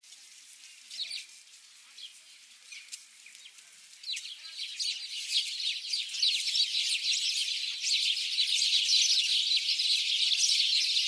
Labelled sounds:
House Sparrow (Passer domesticus)
- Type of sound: song
- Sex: female, male
- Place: Warszawa, Warszawa, mazowieckie, Poland
- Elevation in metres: 110
- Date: 2015-01-17 15:00
- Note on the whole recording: Some hundreds birds